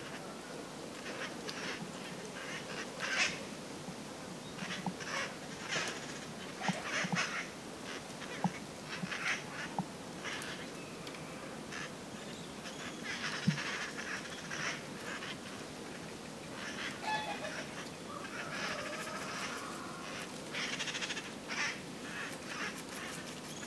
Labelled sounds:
Red-masked Parakeet (Psittacara erythrogenys)